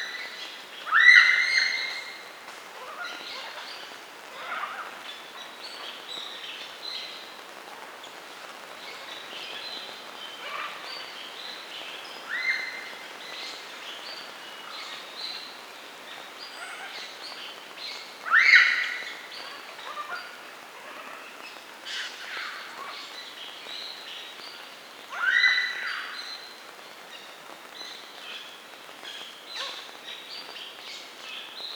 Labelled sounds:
Tickell's Brown Hornbill (Anorrhinus tickelli)
- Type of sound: call